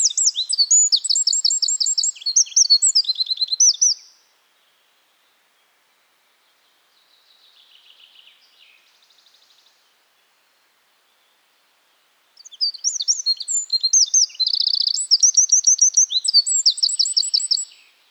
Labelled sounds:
Eurasian Wren (Troglodytes troglodytes)
- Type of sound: song